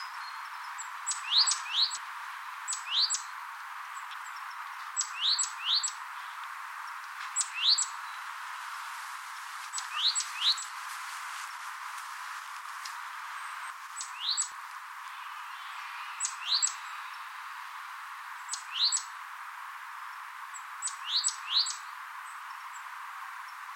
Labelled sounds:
Great Tit (Parus major)
- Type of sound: call
- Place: Maarssen, Maarssen, Utrecht, Netherlands
- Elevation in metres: 0
- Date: 2019-03-14 18:15